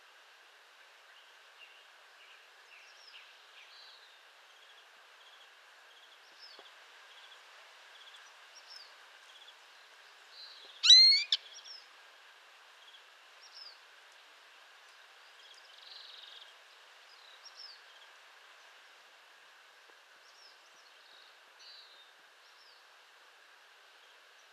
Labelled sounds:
Eared Quetzal (Euptilotis neoxenus)